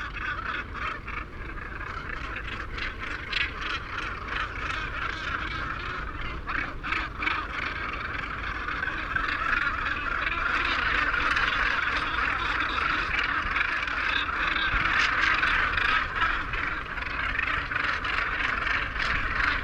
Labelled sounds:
Northern Gannet (Morus bassanus)